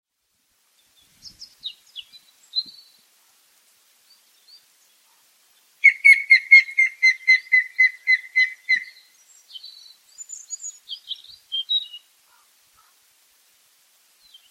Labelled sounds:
Grey-headed Woodpecker (Picus canus)
- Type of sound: call
- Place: Bunay, Koprivshtitsa, Sofia Province, Bulgaria
- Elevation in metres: 1400
- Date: 2017-04-26 16:47